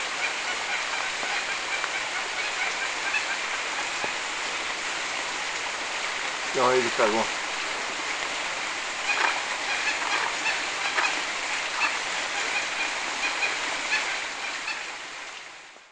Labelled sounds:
Grey-breasted Mountain Toucan (Andigena hypoglauca)